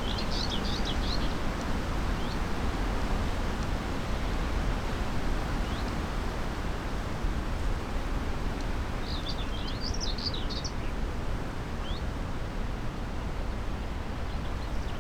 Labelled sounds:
Common Chiffchaff (Phylloscopus collybita)